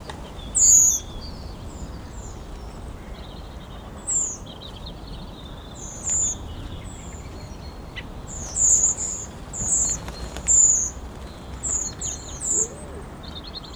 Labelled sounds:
Redwing (Turdus iliacus)
- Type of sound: call
- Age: adult
- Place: Hessay, York, England, United Kingdom
- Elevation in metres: 20
- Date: 2023-03-12 17:00
- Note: call tseep, perched; unmodified recording